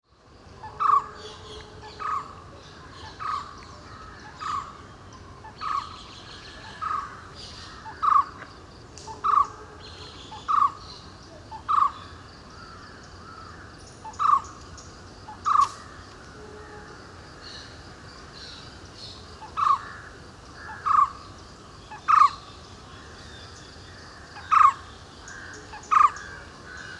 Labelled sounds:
White-cheeked Barbet (Psilopogon viridis)
- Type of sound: song
- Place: Indian Institute of Science (IISc) Campus, Karnataka, India
- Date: 2019-04-04 6:24